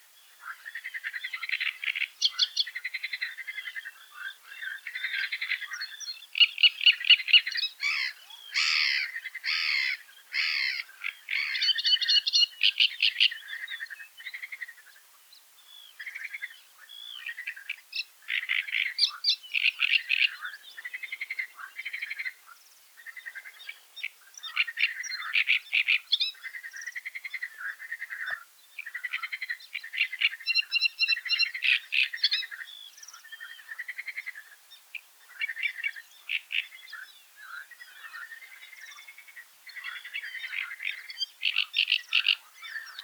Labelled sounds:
Great Reed Warbler (Acrocephalus arundinaceus)
- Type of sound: song